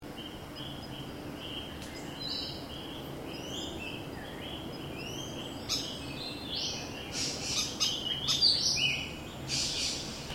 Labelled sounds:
Balicassiao (Dicrurus balicassius)
- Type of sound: song
- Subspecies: mirabilis
- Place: Negros; Mt. Canlaon, Philippines
- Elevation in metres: 900
- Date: 2010-04-30
- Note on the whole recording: Previously published on AVoCet as AV10683. Certainty: 100%. ID determined by: not specifically indicated; recordist normally sees birds recorded and indicates if any question. GPS: estimate from Google Earth